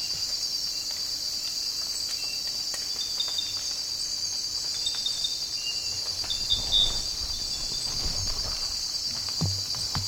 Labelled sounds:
Spectacled Owl (Pulsatrix perspicillata)